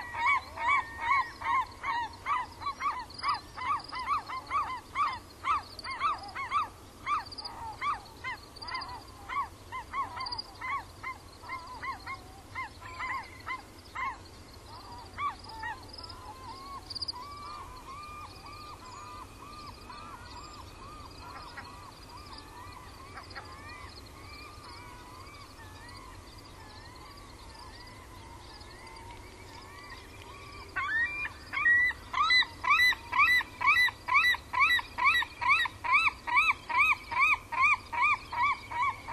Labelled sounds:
Glaucous-winged Gull (Larus glaucescens)
- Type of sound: call